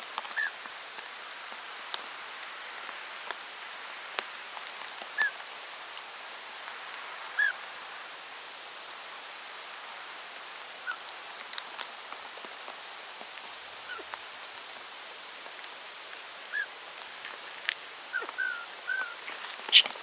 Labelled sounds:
Spruce Grouse (Canachites canadensis)
- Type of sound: call
- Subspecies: franklinii
- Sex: female
- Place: Two Medicine, GNP, Glacier County, Montana, United States
- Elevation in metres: 1600
- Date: 2017-10-13 15:28
- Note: Recording amplified. High pass filter 12db. Low pass filter 6db